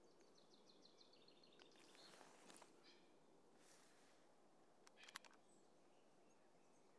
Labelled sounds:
Lady Amherst's Pheasant (Chrysolophus amherstiae)
- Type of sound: song
- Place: Lidlington, Bedfordshire, England, United Kingdom
- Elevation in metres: 110
- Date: 2015-05-12 11:00